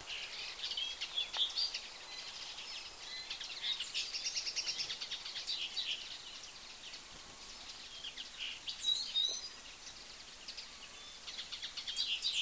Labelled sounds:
Common Linnet (Linaria cannabina)